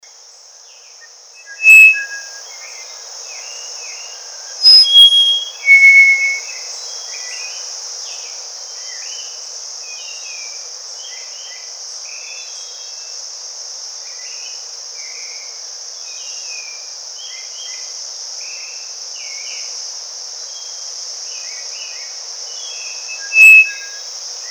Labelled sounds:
Black-faced Solitaire (Myadestes melanops)
- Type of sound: song
- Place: Monteverde, Provincia de Guanacaste, Costa Rica
- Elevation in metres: 1600
- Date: 2002-04-27 00:00